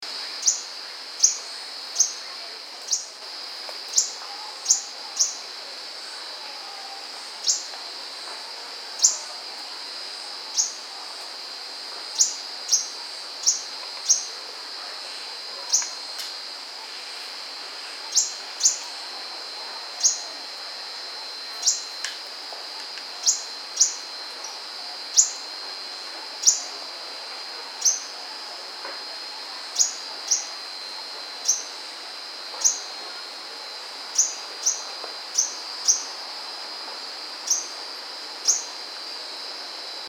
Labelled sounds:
Fork-tailed Sunbird (Aethopyga christinae)
- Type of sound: call
- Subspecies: latouchii
- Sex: male
- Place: Fuhu temple, Emei Shan, Sichuan, China
- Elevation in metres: 600
- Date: 2013-05-18 16:42